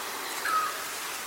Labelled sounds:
Eurasian Scops Owl (Otus scops)
- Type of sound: call
- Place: Briteiros (Santo Estêvão), Guimarães, Braga, Portugal
- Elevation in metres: 130
- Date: 2022-11-06 14:13